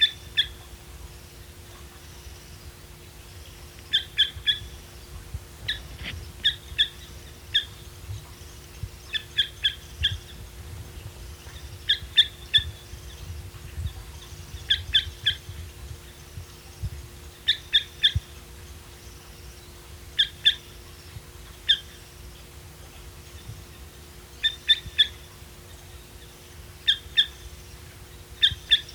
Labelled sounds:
Zimmer's Tapaculo (Scytalopus zimmeri)
- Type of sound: call